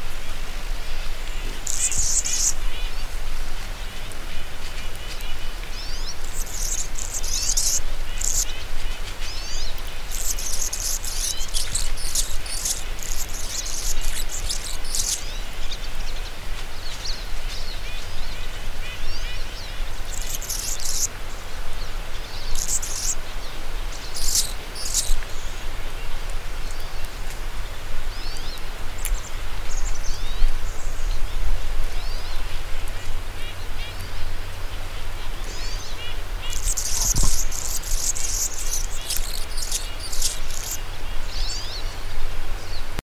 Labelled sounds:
Anna's Hummingbird (Calypte anna)
- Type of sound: song